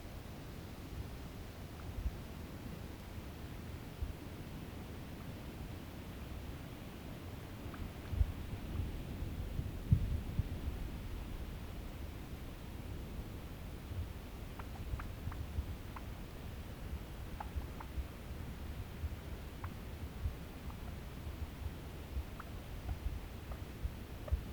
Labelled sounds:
Wild Turkey (Meleagris gallopavo)
- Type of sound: call
- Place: Ferndale, Lake County, Montana, United States
- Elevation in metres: 950
- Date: 2016-09-02 19:13